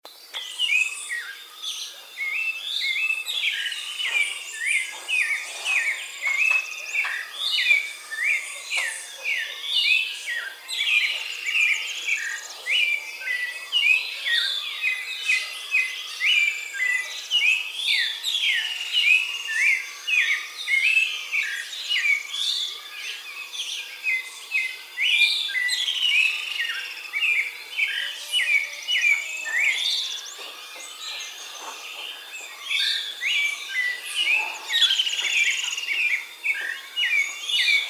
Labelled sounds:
Clay-colored Thrush (Turdus grayi)
- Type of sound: song
- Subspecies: casius
- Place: Wilson Garden Research Station, Puntarenas Prov., Costa Rica
- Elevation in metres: 1150
- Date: 2001-03-26 05:25